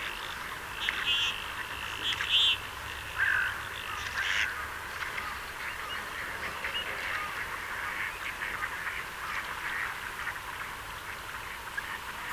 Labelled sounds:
Common Goldeneye (Bucephala clangula)
- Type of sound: song